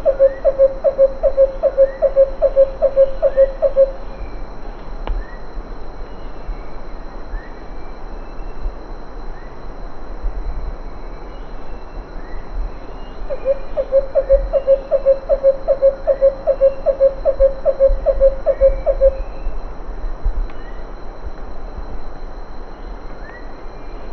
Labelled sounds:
Golden-whiskered Barbet (Psilopogon chrysopogon)
- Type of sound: song